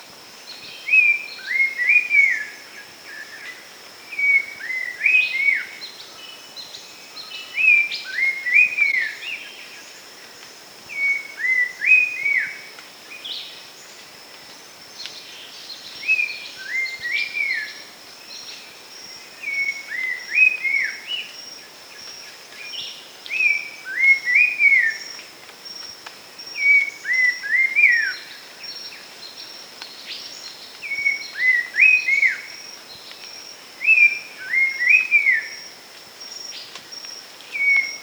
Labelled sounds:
Abbott's Babbler (Malacocincla abbotti)
- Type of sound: song